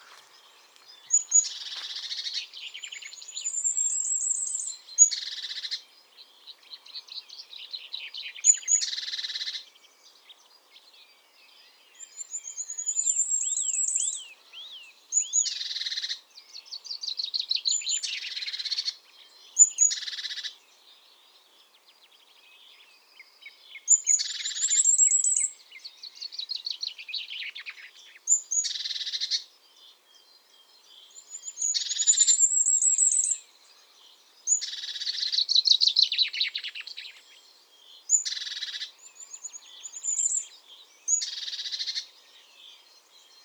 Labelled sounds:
Eurasian Blue Tit (Cyanistes caeruleus)
- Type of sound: call
- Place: Arrondissement de Prades (near Arboussols), Pyrénées-Orientales, Occitanie, France
- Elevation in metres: 600
- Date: 2022-03-19 07:24